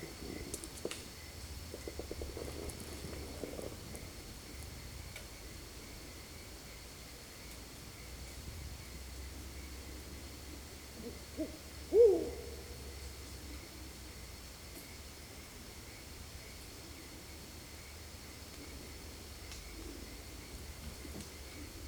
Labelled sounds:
Black-banded Owl (Strix huhula)